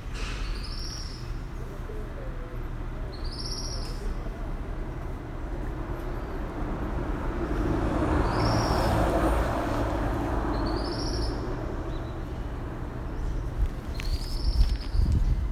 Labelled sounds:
Tropical Kingbird (Tyrannus melancholicus)
- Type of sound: call
- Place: San José, San José, Costa Rica
- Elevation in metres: 1100
- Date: 2023-04-02 07:30